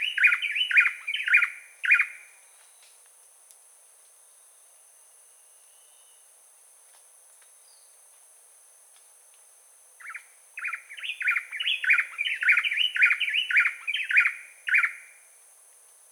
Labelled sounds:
Grey Wren (Cantorchilus griseus)
- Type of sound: song